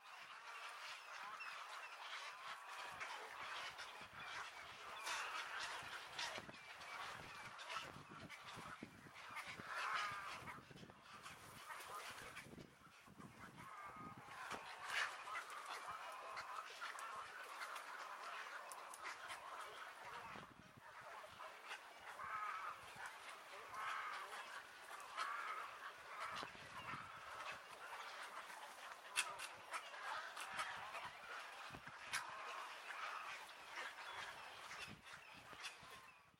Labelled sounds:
Western Cattle Egret (Bubulcus ibis)
- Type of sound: call
- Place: Parc forestier de Hann, Dakar, Senegal
- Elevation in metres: 10
- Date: 2016-05-07 11:00
- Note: Calls from large colony at start of breeding season (many birds are nest building at the moment). Mixed colony with Western Reef Heron, Little Egret, and Long-tailed Cormorant in addition to the Cattle Egrets which are the predominant species here